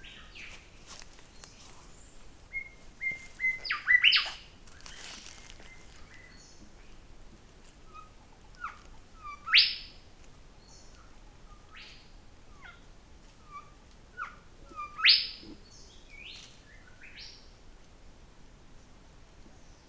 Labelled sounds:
Mangrove Golden Whistler (Pachycephala melanura)
- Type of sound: song